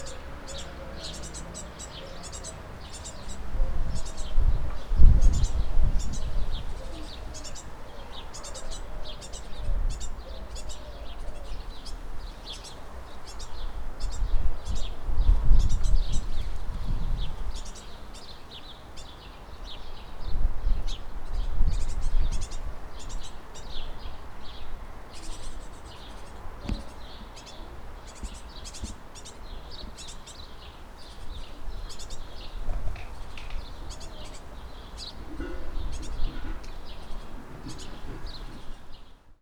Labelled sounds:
Great Tit (Parus major)
- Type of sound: begging call, call
- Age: juvenile
- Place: Leszno, Leszno, wielkopolskie, Poland
- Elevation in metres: 100
- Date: 2020-07-07 14:51